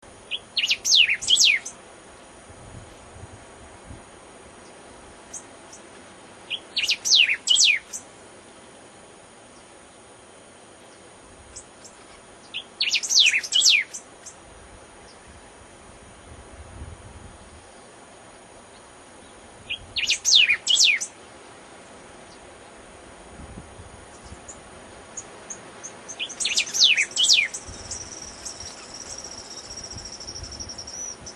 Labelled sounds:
Golden-billed Saltator (Saltator aurantiirostris)
- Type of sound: song
- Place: Manguera Azul, Lavalleja, Uruguay
- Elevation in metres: 00
- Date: 2007-01-22 17:00